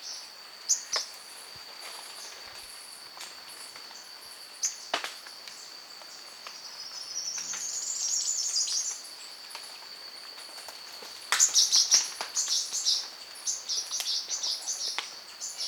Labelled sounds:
Three-striped Warbler (Basileuterus tristriatus)